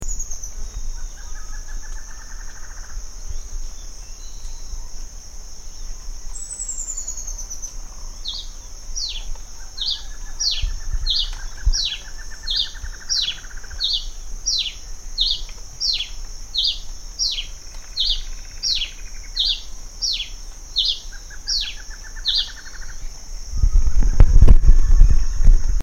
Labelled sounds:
Grey Pileated Finch (Coryphospingus pileatus)
- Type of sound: song
- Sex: male
- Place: Estação de Pesquisa do Canguçu - Pium - Tocantins State, Brazil
- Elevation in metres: 180
- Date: 2009-11-06 08:30